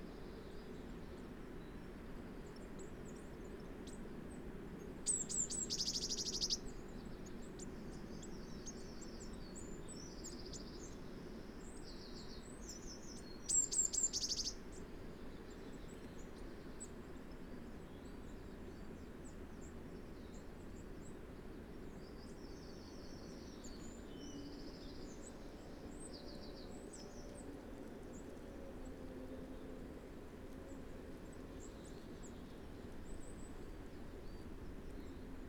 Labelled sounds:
Eurasian Blue Tit (Cyanistes caeruleus)
- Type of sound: call